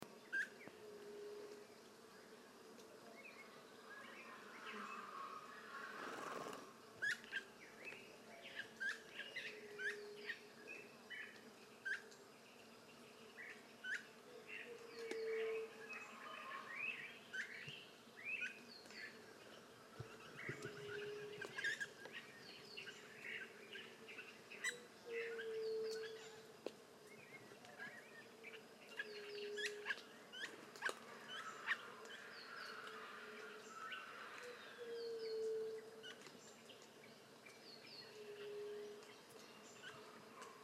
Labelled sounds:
Nutting's Flycatcher (Myiarchus nuttingi)
- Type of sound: call
- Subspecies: inquietus
- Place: Cañón Cieneguilla, Alamos, Sonora, MX, Mexico
- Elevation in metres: 400
- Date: 2019-07-25 06:43
- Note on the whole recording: soft, conversational interaction calls between birds 3-5 m up under the canopy of short, regenerating TDF; a bit more of a squabble after 1:06 to 2:50 (good)